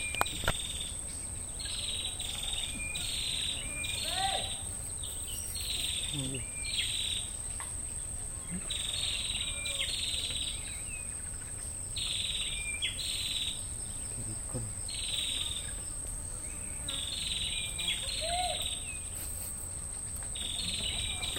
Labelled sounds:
Olive-backed Tailorbird (Orthotomus sepium)
- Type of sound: song
- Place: Wonorego Fishponds Near Surabaya Java, Indonesia
- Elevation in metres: 2
- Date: 2016-08-26 07:30